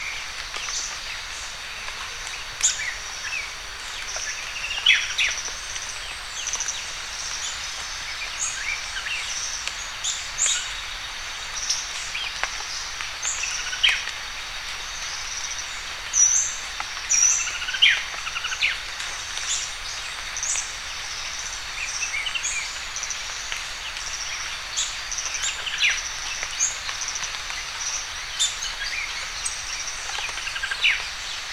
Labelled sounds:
Greyish Mourner (Rhytipterna simplex)
- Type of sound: song
- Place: Boa Nova humid area, Bahia, Brazil
- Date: 2004-02-05 06:00
- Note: ID certainty 100%. (Archiv. tape 307 side B track 9 seq. A)